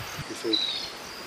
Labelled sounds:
Fork-tailed Tody-Tyrant (Hemitriccus furcatus)
- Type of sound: song
- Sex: male
- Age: adult
- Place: Resende, Rio de Janeiro, Brazil
- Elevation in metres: 800
- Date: 2021-09-23 11:07